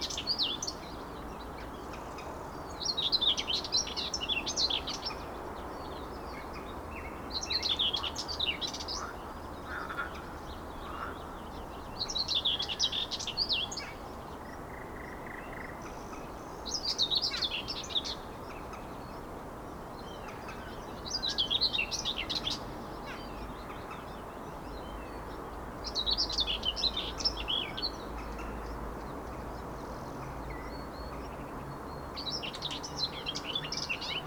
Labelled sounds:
Common Whitethroat (Curruca communis)